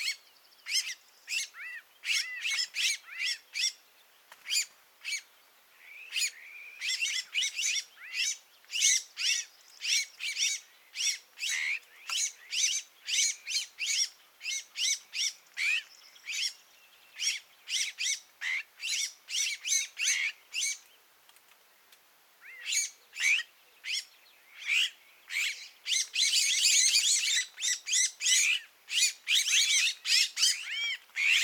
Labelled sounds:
Iberian Magpie (Cyanopica cooki)